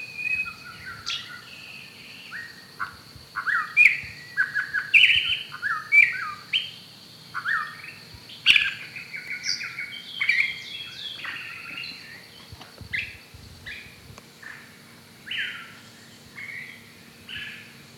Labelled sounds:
Blue-and-white Mockingbird (Melanotis hypoleucus)
- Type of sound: song